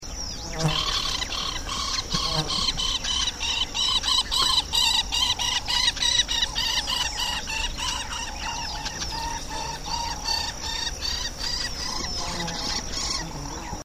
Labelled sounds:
African Jacana (Actophilornis africanus)
- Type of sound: flight call
- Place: South Luangwa National Park Lodge, Zambia
- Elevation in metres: 510
- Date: 2007-12-23 08:00